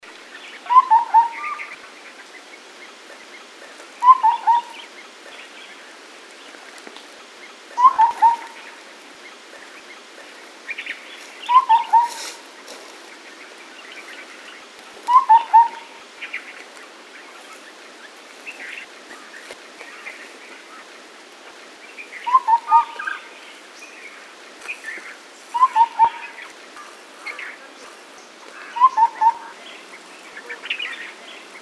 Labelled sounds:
Indian Scimitar Babbler (Pomatorhinus horsfieldii)
- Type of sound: song
- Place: Mount Abu Hills, Sirohi, Rajasthan, India
- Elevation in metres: 1100
- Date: 2014-01-18 11:59
- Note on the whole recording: One of the same group of birds (5 or so) as on XC165868, XC165869